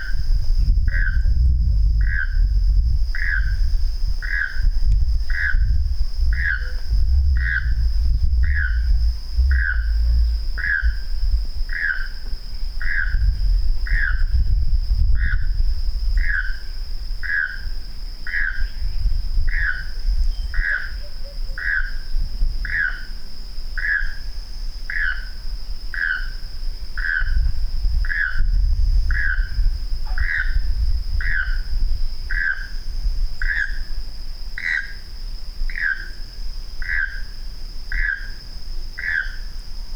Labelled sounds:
Choco Toucan (Ramphastos brevis)
- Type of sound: song